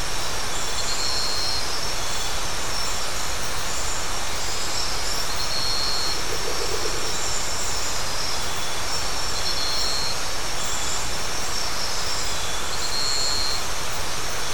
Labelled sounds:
Band-bellied Owl (Pulsatrix melanota)
- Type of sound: song